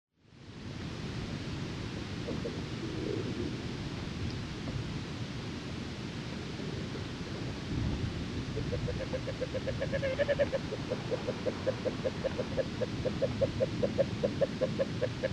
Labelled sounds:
Lesser Nighthawk (Chordeiles acutipennis)
- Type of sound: call, song
- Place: K-Bar campground, Big Bend NP, Brewster Co, Texas, United States
- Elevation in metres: 1100
- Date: 2011-06-20 22:00